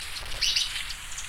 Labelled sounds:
Merida Tapaculo (Scytalopus meridanus)
- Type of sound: call
- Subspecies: fuscicauda
- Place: Dinira National Park, Lara, Venezuela
- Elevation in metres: 2400
- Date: 2000-07-23 07:00
- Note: ID certainty 100%. (Archiv. tape 111 side A track 56 seq. A)